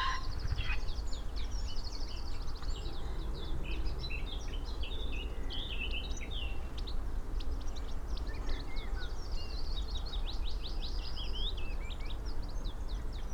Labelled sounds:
Eurasian Blackcap (Sylvia atricapilla)
- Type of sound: song